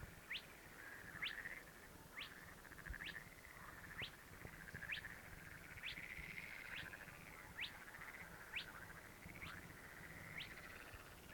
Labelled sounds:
Spotted Crake (Porzana porzana)
- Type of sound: song